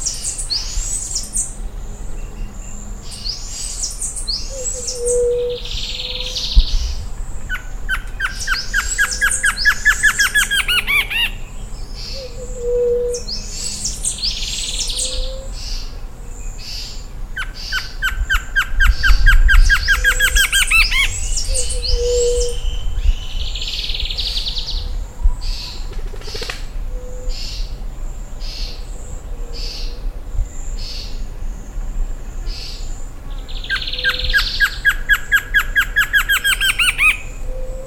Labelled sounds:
Black-crested Antshrike (Sakesphorus canadensis)
- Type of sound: call